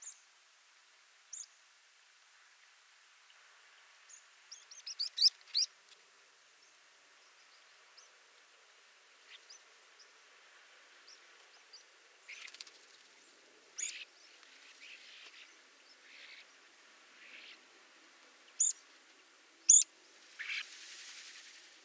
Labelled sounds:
European Rock Pipit (Anthus petrosus)